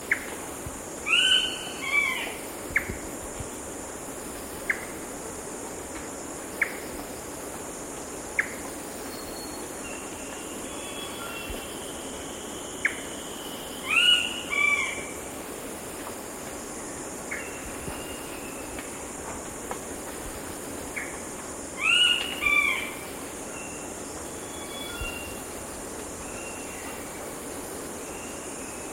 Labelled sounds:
Blue-black Kingfisher (Todiramphus nigrocyaneus)
- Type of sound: song
- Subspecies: nigrocyaneus
- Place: Tangguh, West Papua, Indonesia
- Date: 2002-03-30 07:55